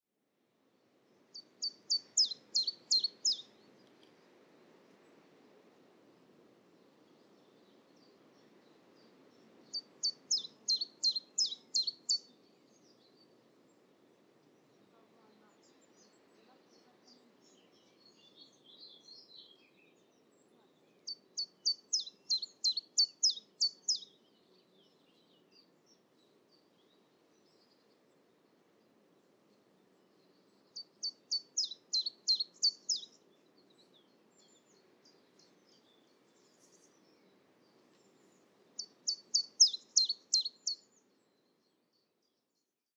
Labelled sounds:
Common Chiffchaff (Phylloscopus collybita)
- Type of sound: song
- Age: adult
- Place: Arrondissement de Vannes (near Peillac), Morbihan, Brittany, France
- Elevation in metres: 10
- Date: 2024-03-31 15:44